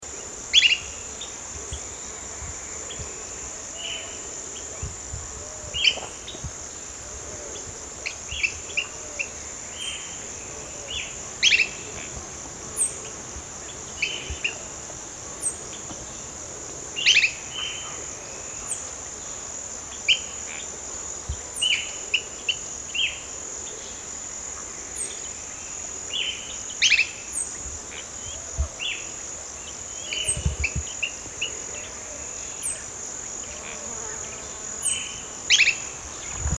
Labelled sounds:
Stripe-necked Tody-Tyrant (Hemitriccus striaticollis)
- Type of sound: call, song
- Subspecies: striaticollis
- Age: adult
- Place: Vila Bela da Santíssima Trindade, State of Mato Grosso, Brazil
- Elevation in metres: 200
- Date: 2020-11-05 08:00